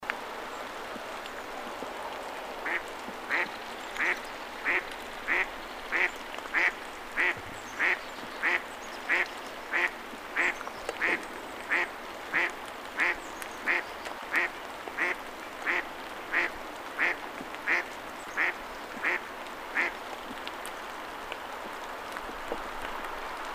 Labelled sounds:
American Black Duck (Anas rubripes)
- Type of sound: call
- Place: Upper Hanover (near Pennsburg), Montgomery, Pennsylvania, United States
- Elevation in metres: 90
- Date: 2017-01-02 09:30